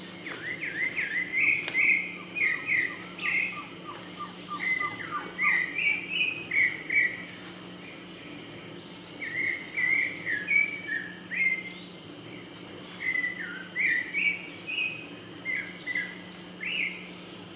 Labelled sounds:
Pale-breasted Thrush (Turdus leucomelas)
- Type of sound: song
- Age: adult
- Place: Condomínio Mansões do Araguaia - Nova Crixás, Goiás, Brazil
- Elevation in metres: 240
- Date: 2023-10-13 5:43
- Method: in the hand